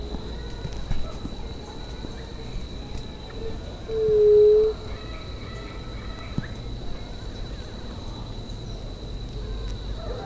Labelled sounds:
White-tipped Dove (Leptotila verreauxi)
- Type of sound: song
- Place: Coroico, La Paz, BO, Bolivia
- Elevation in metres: 1800
- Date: 2005-11-26 08:15
- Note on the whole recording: track T468. Habitat: Garden. Weather: Overcast, cool. Perch height: 10m. Distance to observer: 6m. Id-ed by: Voice. Sex of main vocalizer: ?. Number vocalizing: 1